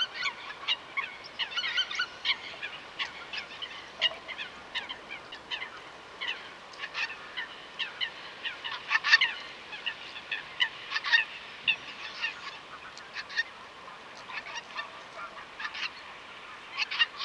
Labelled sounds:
Greater White-fronted Goose (Anser albifrons)